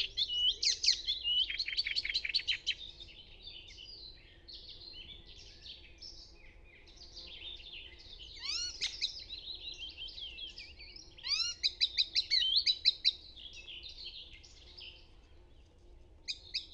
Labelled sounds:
Icterine Warbler (Hippolais icterina)